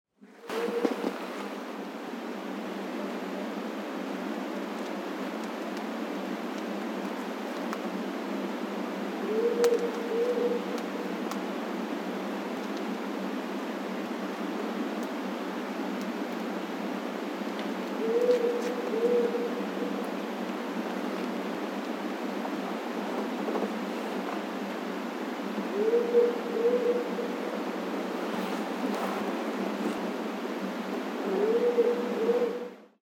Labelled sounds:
Powerful Owl (Ninox strenua)
- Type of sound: song
- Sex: female, male
- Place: Donovans, District Council of Grant, South Australia, Australia
- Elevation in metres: 40
- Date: 2021-08-14 20:30
- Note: An adult pair both calling from dense dry eucalyptus forest. One bird was seen well. The sound clip was normalized and a low pass filter was used